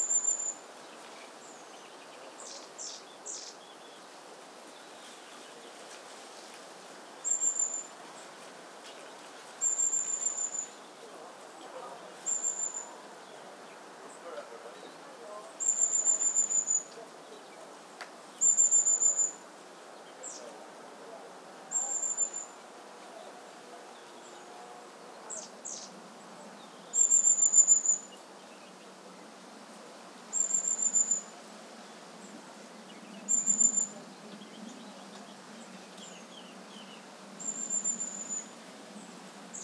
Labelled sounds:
Long-tailed Tit (Aegithalos caudatus)
- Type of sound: call